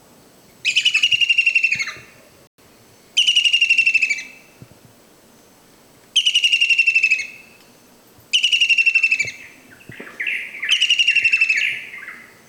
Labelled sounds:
White-throated Kingfisher (Halcyon smyrnensis)
- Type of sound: song